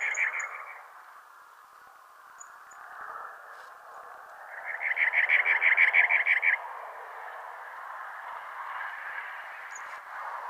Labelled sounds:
Cactus Wren (Campylorhynchus brunneicapillus)
- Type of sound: song